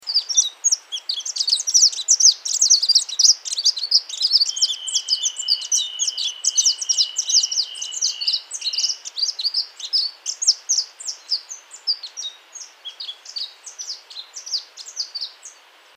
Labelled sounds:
Moustached Flowerpiercer (Diglossa mystacalis)
- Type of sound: song
- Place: Puente Carrizales area, Satipo Road, Junin, Peru
- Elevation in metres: 3300
- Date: 2009-11-25 09:00